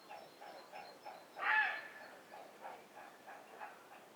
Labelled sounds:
Grey Heron (Ardea cinerea)
- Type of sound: song
- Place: Gmina Milicz, milicki, Województwo dolnośląskie, Poland
- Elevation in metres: 100
- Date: 2020-09-16 07:25